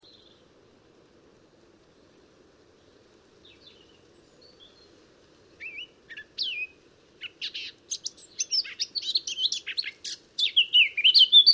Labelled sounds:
Eurasian Blackcap (Sylvia atricapilla)
- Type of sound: song
- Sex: male
- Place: Optevoz, Isère, Auvergne-Rhône-Alpes, France
- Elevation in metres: 380
- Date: 2020-03-01 11:00